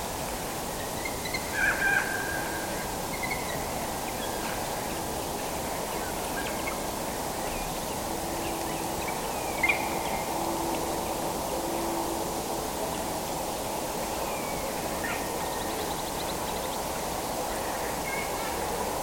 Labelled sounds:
Eurasian Jay (Garrulus glandarius)